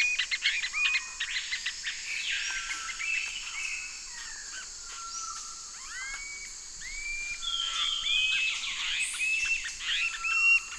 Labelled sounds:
Purplish Jacamar (Galbula chalcothorax)